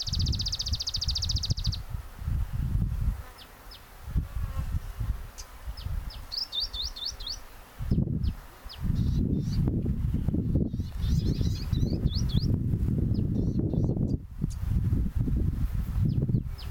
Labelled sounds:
Dusky Sunbird (Cinnyris fuscus)
- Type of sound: call